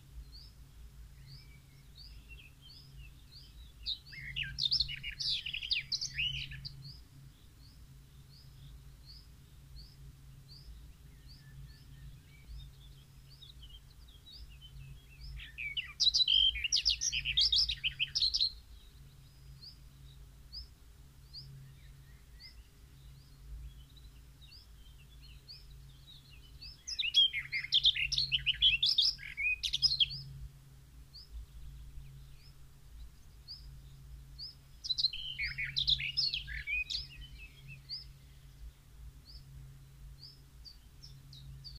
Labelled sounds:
Barred Warbler (Curruca nisoria)